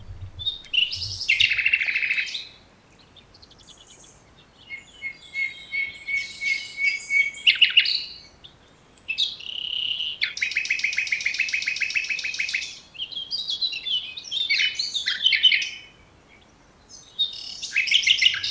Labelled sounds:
Common Nightingale (Luscinia megarhynchos)
- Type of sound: song
- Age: adult
- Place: La Limouzinière, Loire-Atlantique, Pays de la Loire, France
- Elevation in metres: 30
- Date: 2020-04-25 21:00
- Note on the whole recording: Recorded using built in mics on a Tascam DR100 MK3. Recording has been de-noised using Izotope. There were at least two birds the nearest one in the woods beside a river